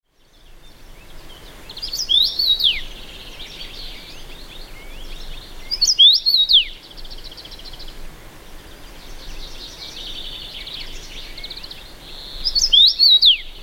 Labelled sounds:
Common Rosefinch (Carpodacus erythrinus)
- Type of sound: song
- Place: Borgholm, Kalmar län, Sweden
- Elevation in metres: 10
- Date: 2015-06-06 04:30